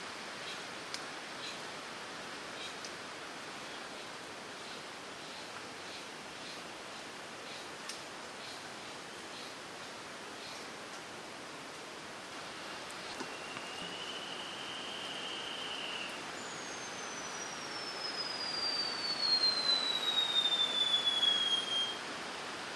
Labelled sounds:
Sharpbill (Oxyruncus cristatus)
- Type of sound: song